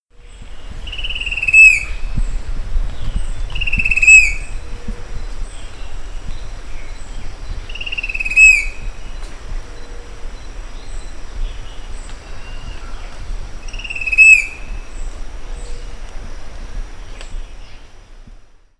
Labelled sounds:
Spot-winged Antshrike (Pygiptila stellaris)
- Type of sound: song
- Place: Cristalino Jungle Lodge, MT, Brazil
- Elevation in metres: 260